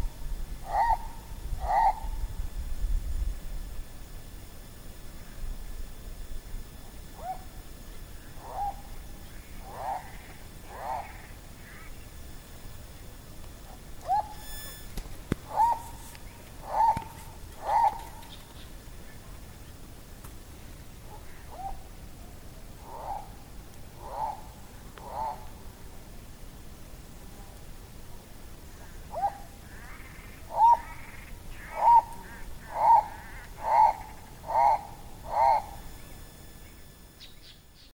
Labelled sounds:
Schalow's Turaco (Tauraco schalowi)
- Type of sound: song